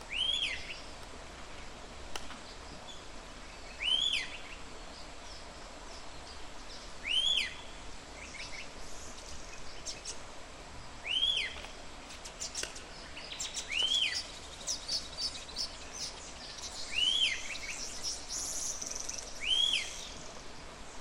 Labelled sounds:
Tristram's Starling (Onychognathus tristramii)
- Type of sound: call